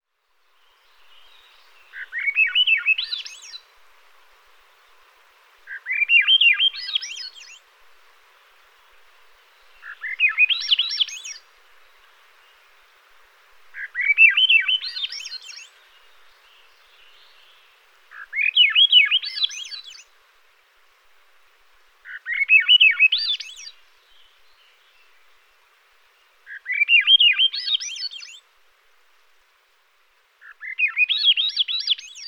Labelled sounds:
Swainson's Thrush (Catharus ustulatus)
- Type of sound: song
- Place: Elpoca Creek, Kananaskis Lakes, Alberta, Canada
- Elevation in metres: 1880
- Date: 2008-06-20 19:11